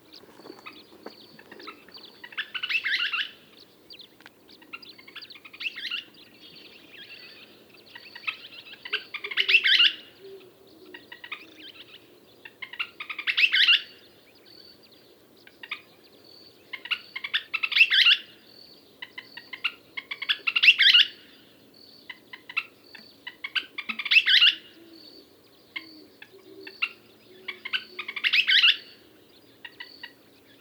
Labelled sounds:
Western Kingbird (Tyrannus verticalis)
- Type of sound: song